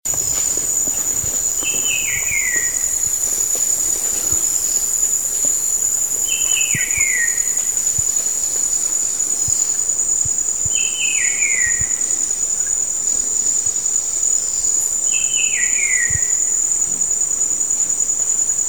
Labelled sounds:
Slate-colored Grosbeak (Saltator grossus)
- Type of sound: song
- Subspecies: saturatus
- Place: Esmeraldas: Reserva Canandé 560 m, Ecuador
- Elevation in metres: 560
- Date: 2021-11-18 14:13